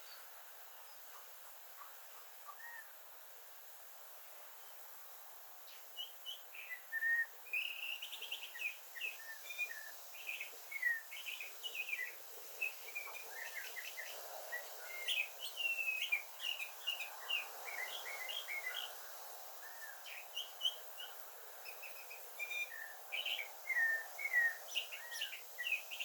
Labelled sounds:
Curve-billed Thrasher (Toxostoma curvirostre)
- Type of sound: song